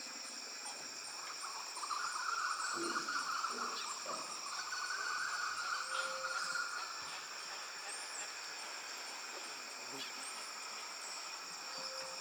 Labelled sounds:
Greater Ani (Crotophaga major)
- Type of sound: alarm call, call
- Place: Fitzcarrald, Manú Province, Madre de Dios, Peru
- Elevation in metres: 320
- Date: 2017-10-27 17:00